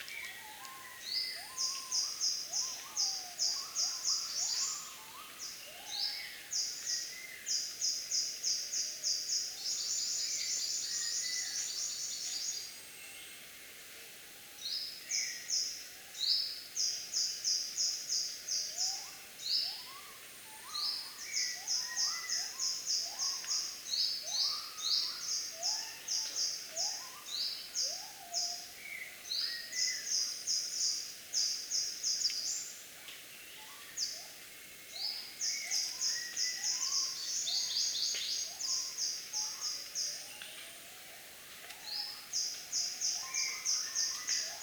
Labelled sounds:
Olive-backed Sunbird (Cinnyris jugularis)
- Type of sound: song